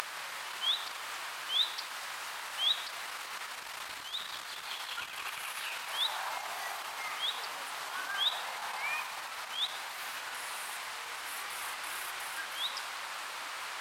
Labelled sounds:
Common Redstart (Phoenicurus phoenicurus)
- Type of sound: call
- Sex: male
- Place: Senamiesčio seniūnija (near Vilnius), Vilniaus miesto savivaldybė, Vilnius County, Lithuania
- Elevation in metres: 100
- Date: 2014-06-22 19:46
- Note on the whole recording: Semiopen area with scatrered trees, mixed species. Singing at some 5 m in a tree, then on a fence